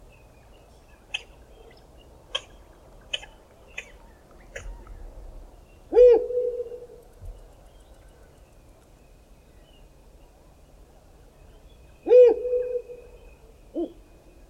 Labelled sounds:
Cape Eagle-Owl (Bubo capensis)
- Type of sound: call
- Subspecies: capensis
- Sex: male
- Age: adult
- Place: Makana Local Municipality (near Makhanda), Sarah Baartman District Municipality, Eastern Cape, South Africa
- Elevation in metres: 700
- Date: 2023-06-11 17:30
- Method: in the hand
- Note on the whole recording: The male bird was calling from the top of a cliff at dusky and shortly after this calling he flew off to forage for the night